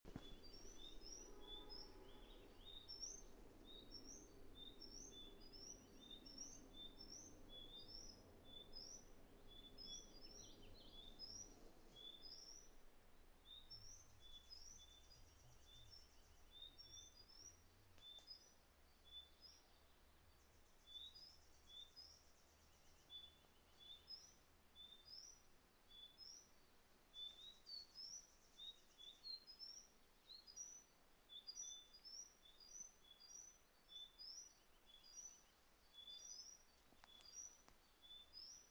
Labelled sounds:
Large-billed Leaf Warbler (Phylloscopus magnirostris)
- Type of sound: call
- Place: Below Long Lake, Jiuzhaigou National Park, Sichuan, China
- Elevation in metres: 3000
- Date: 2016-05-29 08:30